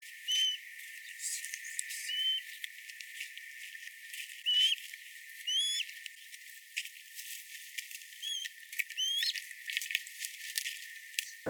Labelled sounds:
Steppe Eagle (Aquila nipalensis)
- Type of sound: begging call
- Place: Karaulbazar District, Bukhara Province, Uzbekistan
- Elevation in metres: 220
- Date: 2014-05-08 18:30